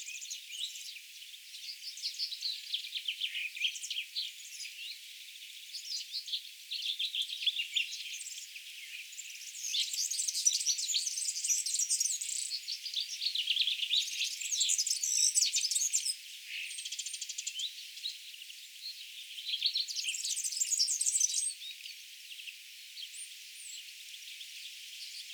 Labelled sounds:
European Serin (Serinus serinus)
- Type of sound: song